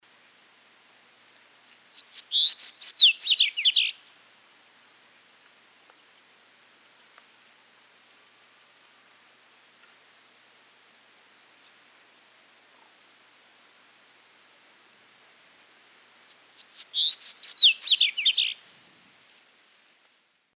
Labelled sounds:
Yellow-bellied Seedeater (Sporophila nigricollis)
- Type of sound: song
- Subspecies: nigricollis
- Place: Diamantina, MG, Brazil
- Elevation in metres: 1110
- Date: 1999-04-01 14:00
- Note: Gruta do Salitre. Edge of gallery forest in cerrado